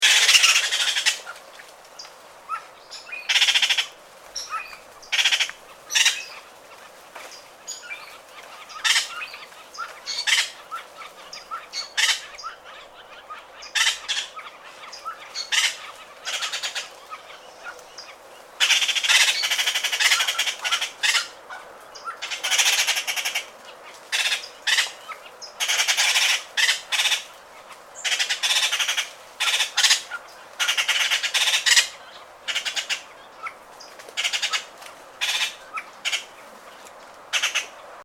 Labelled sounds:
Yucatan Jay (Cyanocorax yucatanicus)
- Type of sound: call
- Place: Quintana Roo, Mexico
- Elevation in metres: 10
- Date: 2012-12-24 08:00
- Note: Large group of birds feeding at an antswarm